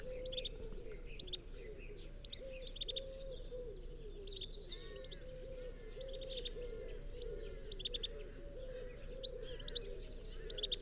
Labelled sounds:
European Goldfinch (Carduelis carduelis)
- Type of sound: song
- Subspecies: carduelis
- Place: Ryedale District, (near Helperthorpe), North Yorkshire, England, United Kingdom
- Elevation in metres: 80
- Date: 2021-04-03 06:56